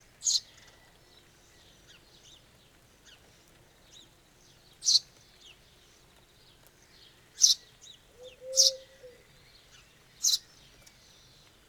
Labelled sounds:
Eurasian Tree Sparrow (Passer montanus)
- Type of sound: call, flight call
- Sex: female, male
- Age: juvenile
- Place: Ryedale District (near Helperthorpe), North Yorkshire, England, United Kingdom
- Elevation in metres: 80
- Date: 2014-06-04 06:07